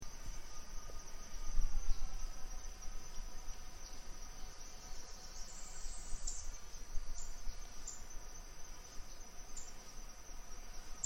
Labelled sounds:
Tropical Parula (Setophaga pitiayumi)
- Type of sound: song
- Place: Valle del Lunarejo, Rivera Department, Uruguay
- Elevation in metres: 300
- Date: 2013-03-11 11:30
- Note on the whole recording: Bird responded to pishing, and sings twice in this recording. Recorded about 20 meters distant